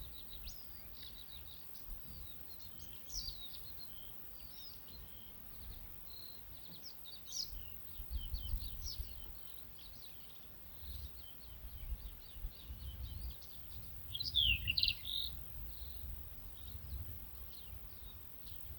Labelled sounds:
Black-headed Bunting (Emberiza melanocephala)
- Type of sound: song